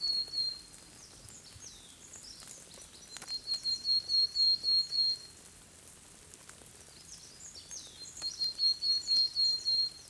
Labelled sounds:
Willow Tit (Poecile montanus)